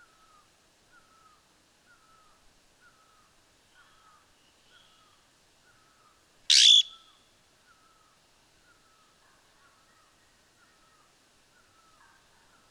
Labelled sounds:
Slaty-headed Parakeet (Psittacula himalayana)
- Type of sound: call